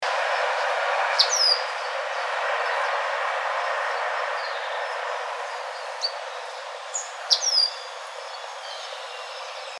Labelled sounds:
Forest Wagtail (Dendronanthus indicus)
- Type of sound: call
- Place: Yu Jia Village nr Nan Jiao, Sichuan (not far from Chengdu), China
- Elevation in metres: 500
- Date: 2012-05-28 14:00
- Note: Altitude is approximate. In a village. Young perched nearby..calling from a tree